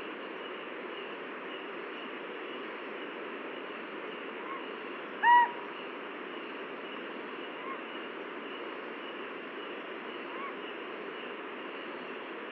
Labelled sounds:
Rinjani Scops Owl (Otus jolandae)
- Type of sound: call